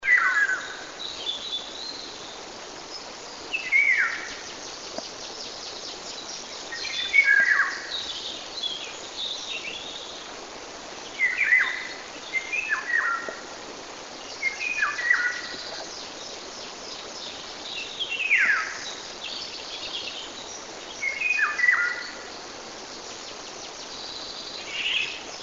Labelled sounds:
Eurasian Golden Oriole (Oriolus oriolus)
- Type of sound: Song/call, call, song
- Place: Domaine du Rey, Lignairolles, France
- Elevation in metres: 225
- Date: 2008-05-18
- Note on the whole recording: Two birds singing in the canopy